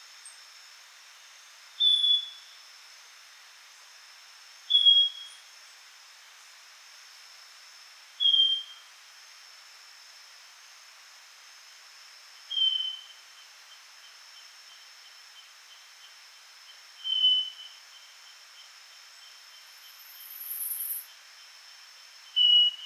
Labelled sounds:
Southern Nightingale-Wren (Microcerculus marginatus)
- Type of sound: song